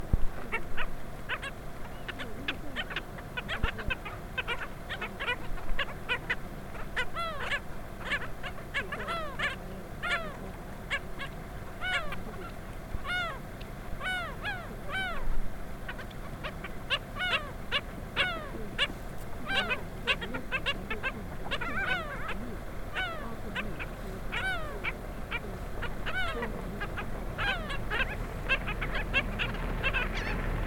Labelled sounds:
Gull-billed Tern (Gelochelidon nilotica)
- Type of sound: call
- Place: Galloway, Atlantic, New Jersey, United States
- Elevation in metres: 0
- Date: 2021-05-14 10:00